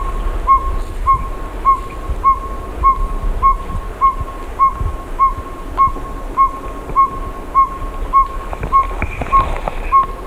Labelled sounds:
Mountain Pygmy Owl (Glaucidium gnoma)
- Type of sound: song
- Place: La Cumbre, Oaxaca, Mexico
- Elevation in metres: 2800
- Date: 1995-02-27
- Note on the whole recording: Not giving the expected paired notes